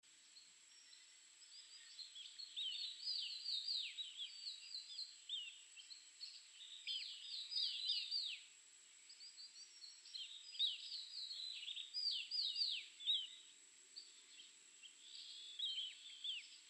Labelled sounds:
Vinous-throated Parrotbill (Sinosuthora webbiana)
- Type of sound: call
- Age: adult
- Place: Cape Nanhui, China
- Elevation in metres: 0
- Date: 2023-08-20 5:17